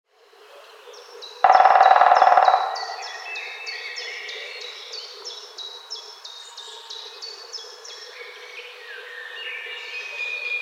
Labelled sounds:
Grey-headed Woodpecker (Picus canus)
- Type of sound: call, drumming
- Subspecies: canus
- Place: Nowa Dęba, tarnobrzeski, Podkarpackie, Poland
- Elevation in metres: 180
- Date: 2022-05-07 19:00